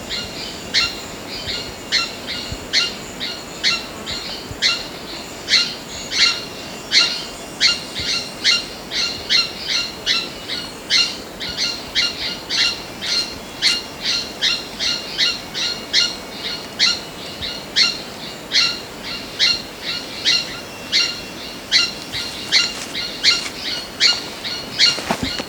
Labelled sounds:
Green Hermit (Phaethornis guy)
- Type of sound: song
- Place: Anton Valley, Antón, Coclé Province, Panama
- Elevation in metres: 900
- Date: 2022-03-11 12:40